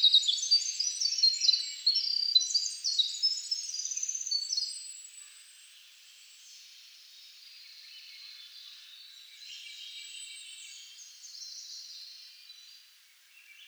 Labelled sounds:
Winter Wren (Troglodytes hiemalis)
- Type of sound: song